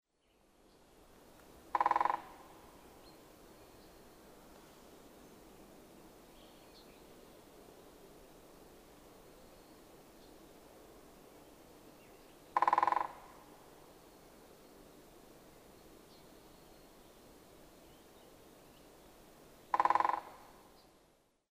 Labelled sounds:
Great Spotted Woodpecker (Dendrocopos major)
- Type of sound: drumming
- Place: Białowieża Forest (near Kamieniuki), Brest Region, Belarus
- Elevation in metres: 160
- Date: 2016-04-01 15:00